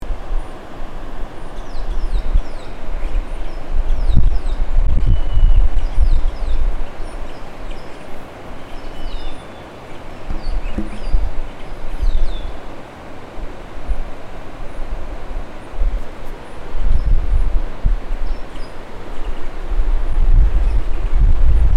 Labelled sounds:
Red-bellied Grackle (Hypopyrrhus pyrohypogaster)
- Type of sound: call
- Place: La Estrella, Antioquia, Colombia
- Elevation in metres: 2100
- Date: 2017-07-05 16:00
- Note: same flock as XC465697. but some minutes later